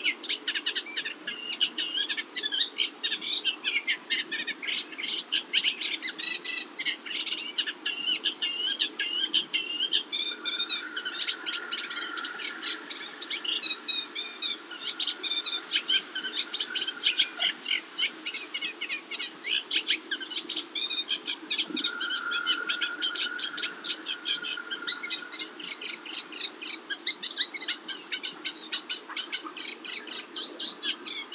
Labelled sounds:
Eurasian Reed Warbler (Acrocephalus scirpaceus)
- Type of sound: song